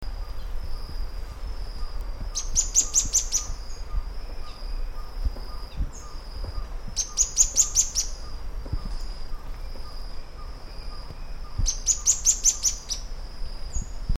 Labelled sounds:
Streaked Xenops (Xenops rutilans)
- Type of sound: song
- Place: Fazenda Furna Azul, Rio Araguaia, Ananás, Tocantins State, Brazil
- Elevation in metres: 130
- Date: 2009-07-16 09:30